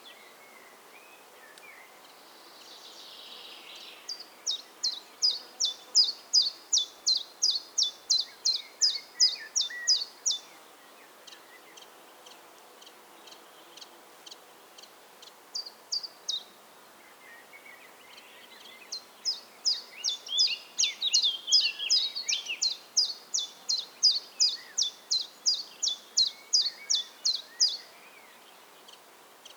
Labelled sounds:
Common Chiffchaff (Phylloscopus collybita)
- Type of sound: song